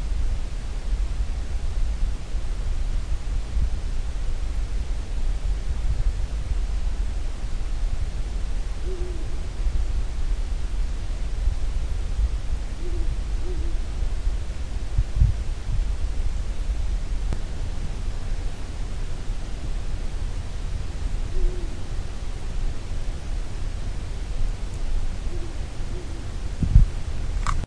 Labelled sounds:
Ural Owl (Strix uralensis)